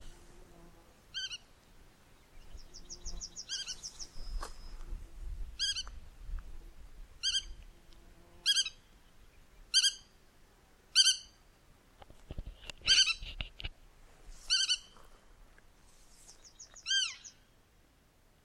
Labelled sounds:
Black-tailed Godwit (Limosa limosa)
- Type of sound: alarm call
- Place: Lawki Swamp, Biebrzanski NP, Gmina Trzcianne (near Stójka), moniecki, podlaskie, Poland
- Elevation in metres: 100
- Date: 2015-06-09 13:00